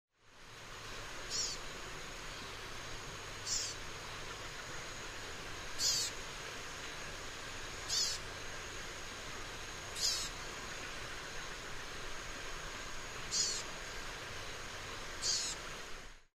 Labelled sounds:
Red-legged Honeycreeper (Cyanerpes cyaneus)
- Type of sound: call
- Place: RNP Los Tarrales, Suchitepéquez, Guatemala
- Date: 2024-02-10 16:00